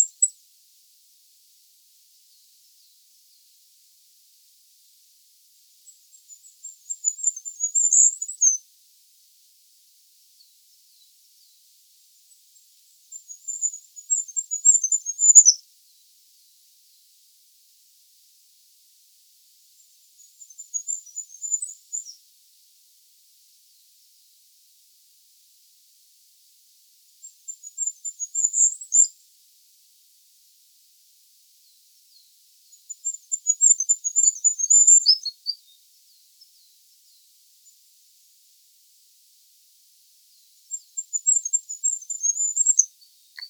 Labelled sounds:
Goldcrest (Regulus regulus)
- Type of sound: song